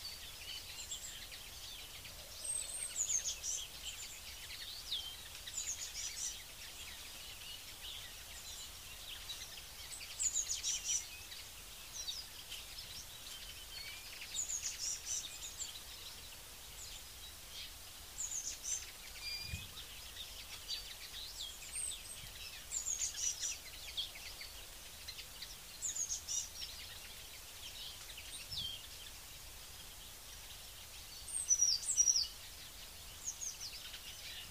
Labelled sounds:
Common Linnet (Linaria cannabina)